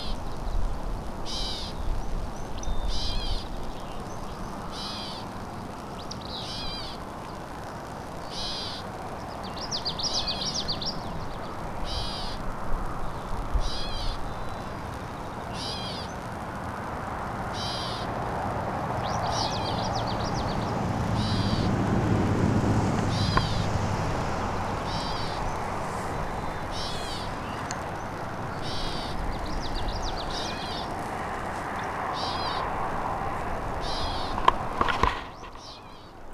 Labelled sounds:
Grey Catbird (Dumetella carolinensis)
- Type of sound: call